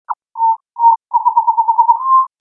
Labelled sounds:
Rufous-and-white Wren (Thryophilus rufalbus)
- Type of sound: song
- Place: Santa Rosa National Park, Costa Rica
- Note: male song